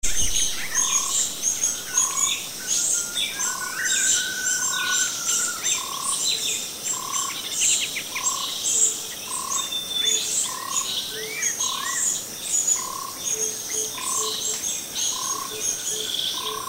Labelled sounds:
Red-rumped Tinkerbird (Pogoniulus atroflavus)
- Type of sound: song
- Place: Atewa Range, Sagyimase, Ghana
- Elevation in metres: 500
- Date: 2010-03-10
- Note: Singing with a canopy flock moving through mid to high level forest